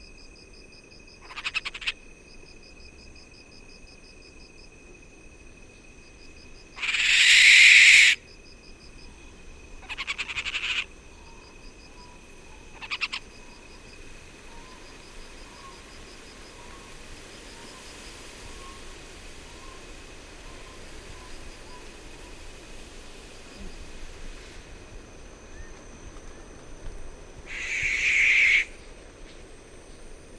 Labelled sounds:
Moluccan Masked Owl (Tyto sororcula)
- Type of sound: call
- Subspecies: sororcula
- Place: Tanimbar, nr Kormomolin, Yamdena Island, Maluku, Indonesia
- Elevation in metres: 90
- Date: 2017-08-11 03:30
- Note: twitter calls and screech